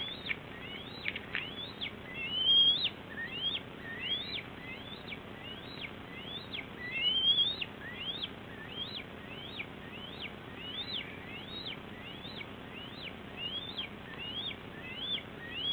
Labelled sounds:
Crested Honey Buzzard (Pernis ptilorhynchus)
- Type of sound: begging call